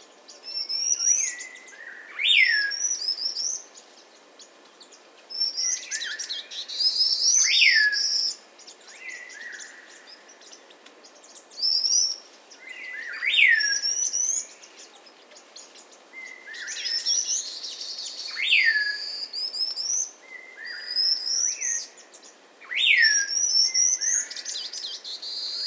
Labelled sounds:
Black-throated Parrotbill (Suthora nipalensis)